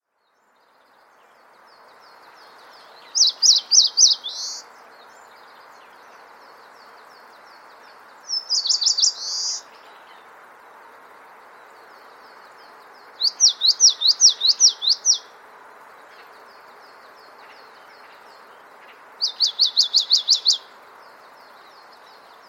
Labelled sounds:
Eastern Crowned Warbler (Phylloscopus coronatus)
- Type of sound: song
- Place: West Daejeon, South Korea
- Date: 2012-04-28 08:16